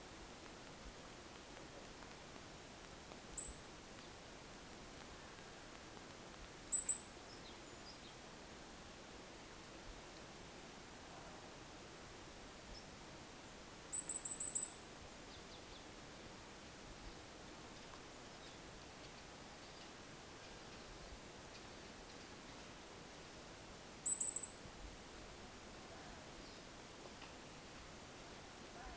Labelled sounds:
Common Firecrest (Regulus ignicapilla)
- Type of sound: call